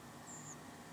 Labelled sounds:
Redwing (Turdus iliacus)
- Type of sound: nocturnal flight call
- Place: Provin, Nord, Hauts-de-France, France
- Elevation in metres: 30
- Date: 2020-04-02 02:30
- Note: Bonjour, Une idée sur ce son ?